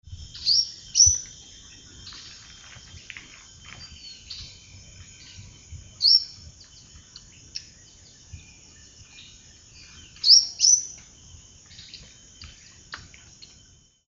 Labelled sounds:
Plain Sunbird (Anthreptes simplex)
- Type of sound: call
- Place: Sungai Gi, Berau District, East Kalimantan, Indonesia
- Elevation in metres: 150
- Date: 2007-05-20 8:30
- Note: Calls of a male